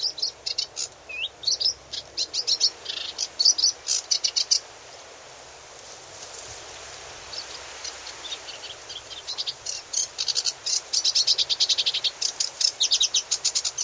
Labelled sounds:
Sedge Warbler (Acrocephalus schoenobaenus)
- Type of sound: song